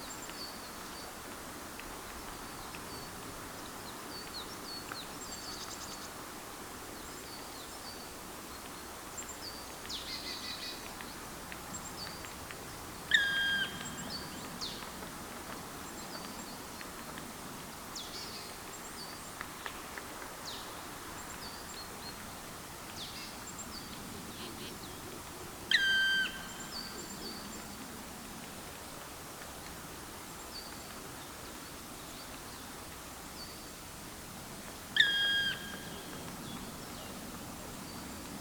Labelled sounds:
Black Woodpecker (Dryocopus martius)